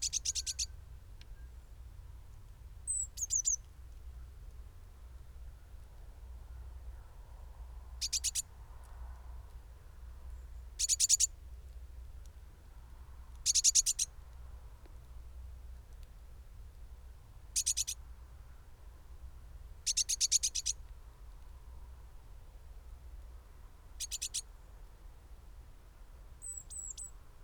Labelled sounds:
Eurasian Blue Tit (Cyanistes caeruleus)
- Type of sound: call